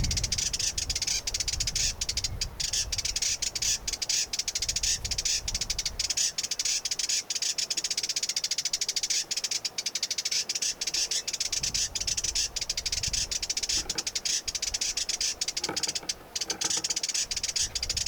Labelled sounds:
Sardinian Warbler (Curruca melanocephala)
- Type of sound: call